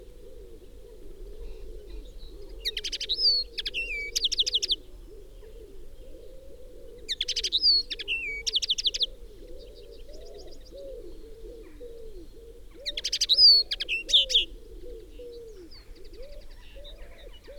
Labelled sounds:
Common Linnet (Linaria cannabina)
- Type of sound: song
- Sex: male
- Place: Ryedale District (near Helperthorpe), North Yorkshire, England, United Kingdom
- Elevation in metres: 80
- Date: 2011-07-02 12:58